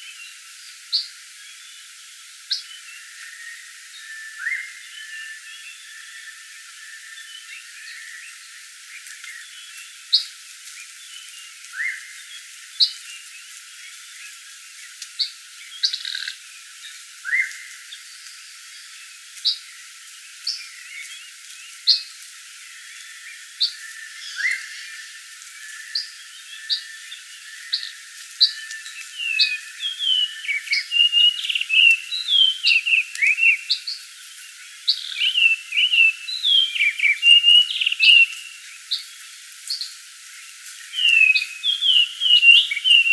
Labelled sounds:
Bearded Scrub Robin (Cercotrichas quadrivirgata)
- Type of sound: song